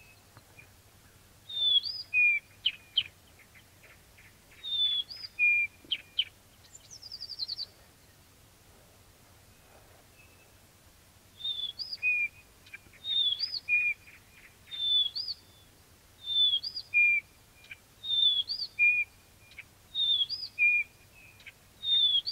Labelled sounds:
Blyth's Reed Warbler (Acrocephalus dumetorum)